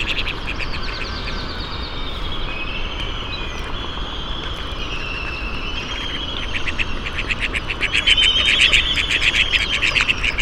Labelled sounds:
Laysan Duck (Anas laysanensis)
- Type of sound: call